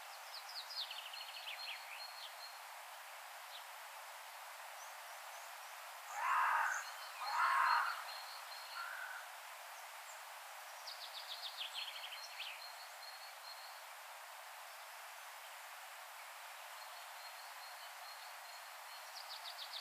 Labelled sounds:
Carrion Crow (Corvus corone)
- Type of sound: call